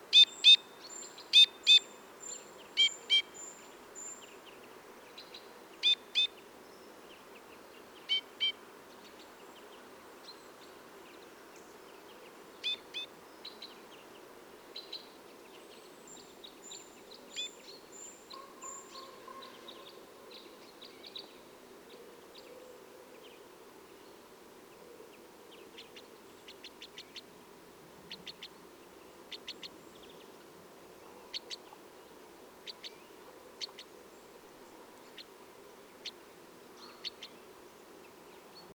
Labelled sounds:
Two-barred Crossbill (Loxia leucoptera)
- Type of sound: call